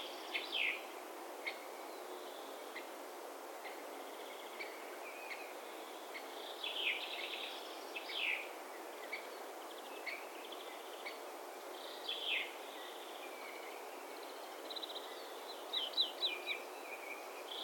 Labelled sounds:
Great Spotted Woodpecker (Dendrocopos major)